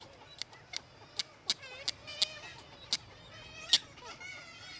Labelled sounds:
Black-legged Kittiwake (Rissa tridactyla)
- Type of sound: call
- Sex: male
- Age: adult
- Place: Northumberland, England, United Kingdom
- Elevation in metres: 10
- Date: 2007-05-04 09:00
- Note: quiet coughing, very close